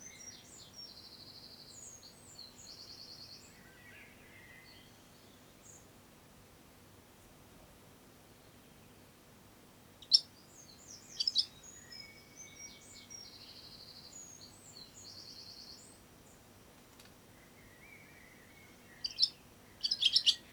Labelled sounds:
Barn Swallow (Hirundo rustica)
- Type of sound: call